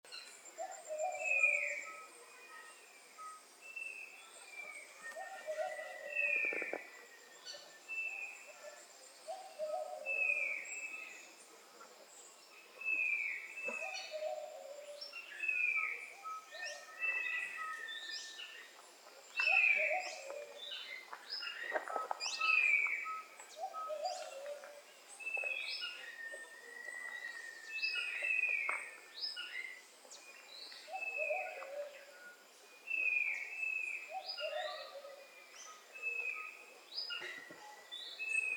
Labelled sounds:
Subtropical Pygmy Owl (Glaucidium parkeri)
- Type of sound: song
- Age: adult
- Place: Sadiri Lodge, Bolivia
- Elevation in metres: 900
- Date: 2023-11-03 06:43
- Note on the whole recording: not seen; very distant; in the field I usually thought I was hearing 3-note songs, but on sonagrams I see many 4-note songs, probably reflecting the quietness of one note (and fading hearing!)